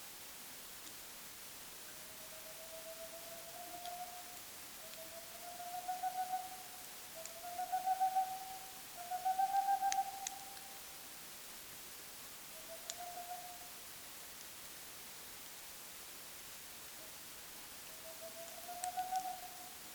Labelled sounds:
Boreal Owl (Aegolius funereus)
- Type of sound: song